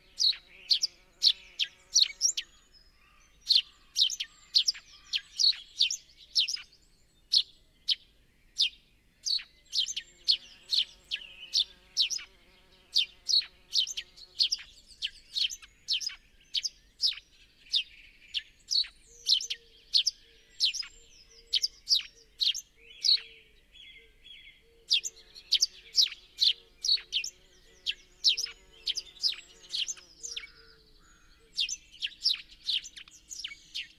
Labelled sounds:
Eurasian Tree Sparrow (Passer montanus)
- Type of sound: call